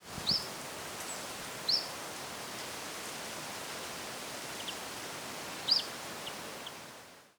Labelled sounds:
Common Chiffchaff (Phylloscopus collybita)
- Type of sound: call
- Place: São Brás de Alportel, São Brás de Alportel, Faro District, Portugal
- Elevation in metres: 240
- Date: 2023-11-01 16:27